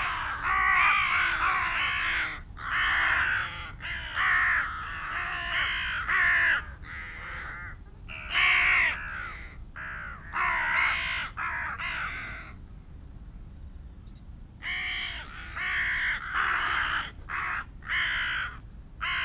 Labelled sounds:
Rook (Corvus frugilegus)